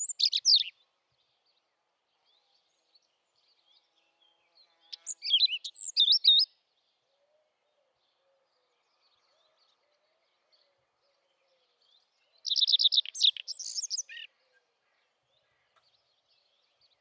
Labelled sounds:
Common Redstart (Phoenicurus phoenicurus)
- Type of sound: song